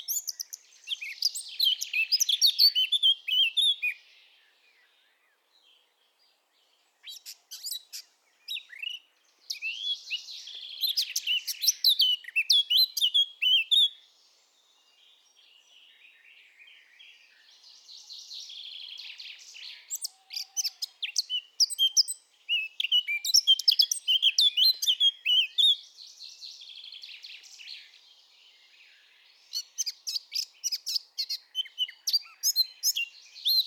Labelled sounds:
Eurasian Blackcap (Sylvia atricapilla)
- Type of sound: song